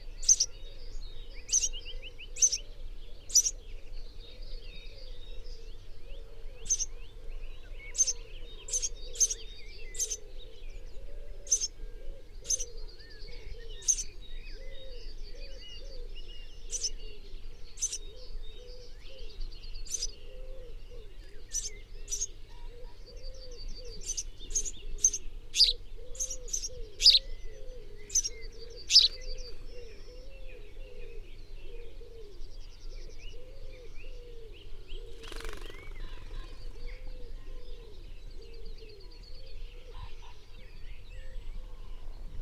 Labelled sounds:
Eurasian Tree Sparrow (Passer montanus)
- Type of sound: call